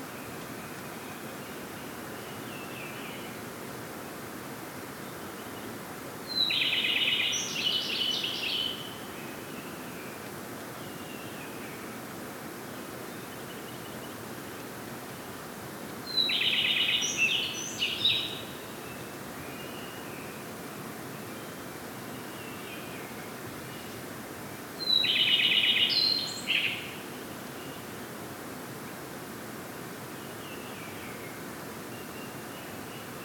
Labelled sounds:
Common Redstart (Phoenicurus phoenicurus)
- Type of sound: song